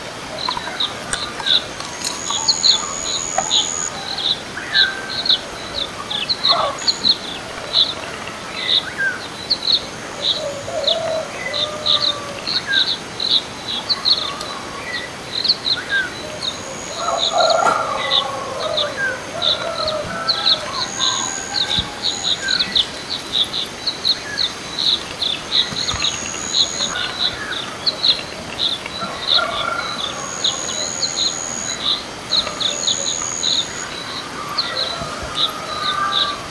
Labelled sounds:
White-rumped Swallow (Tachycineta leucorrhoa)
- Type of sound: song
- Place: Setor Samambaia, mata seca, perto da UFG-Agronomia, Goiânia-Goiás, Brazil
- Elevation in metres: 750
- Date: 2019-10-29 5:06